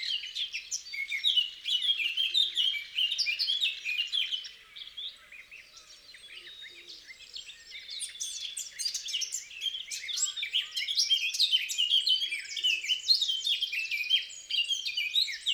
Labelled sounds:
Eurasian Blackcap (Sylvia atricapilla)
- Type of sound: song